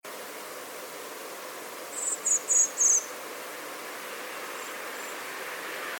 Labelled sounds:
Common Blackbird (Turdus merula)
- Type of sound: nocturnal flight call
- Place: Great Britain (near Stirling), Stirling, Scotland, United Kingdom
- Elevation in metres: 10
- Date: 2020-10-12 03:30